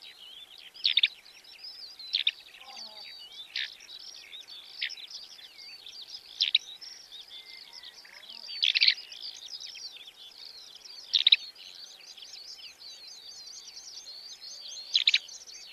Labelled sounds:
Eurasian Skylark (Alauda arvensis)